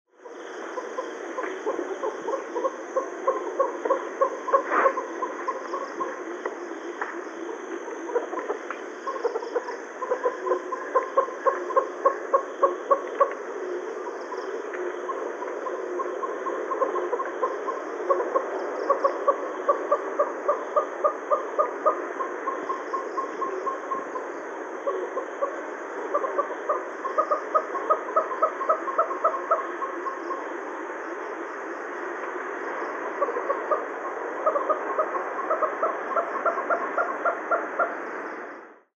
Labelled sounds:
Andaman Scops Owl (Otus balli)
- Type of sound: song
- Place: Kalatang, South Andaman County, Andaman and Nicobar Islands, India
- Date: 2017-04-22 18:00